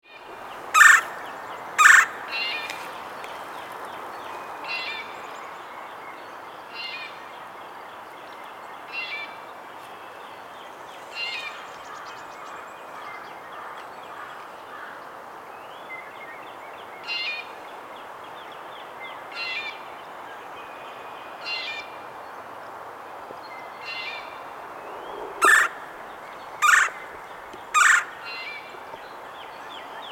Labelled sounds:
Red-bellied Woodpecker (Melanerpes carolinus)
- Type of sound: call
- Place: Minnesota Valley NWR, Old Cedar Ave Bridge, Hennepin, Minnesota, United States
- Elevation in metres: 220
- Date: 2013-03-31 08:00